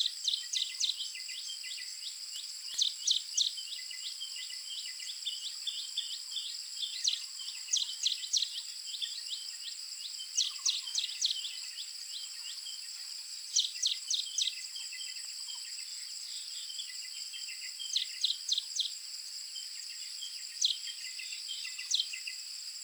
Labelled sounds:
Rufescent Prinia (Prinia rufescens)
- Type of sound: song